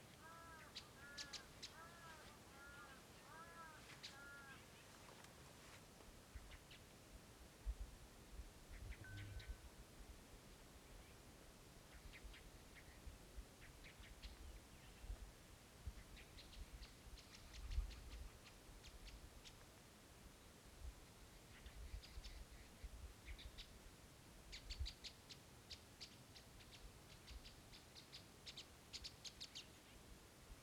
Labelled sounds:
Kessler's Thrush (Turdus kessleri)
- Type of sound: call
- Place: Ga'er Temple, Nangqen, Yushu, Qinghai, China
- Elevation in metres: 4400
- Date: 2023-09-12 17:00